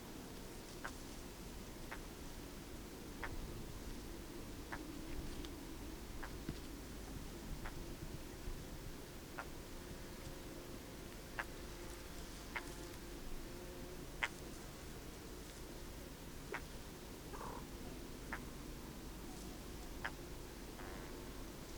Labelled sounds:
Willow Ptarmigan (Lagopus lagopus)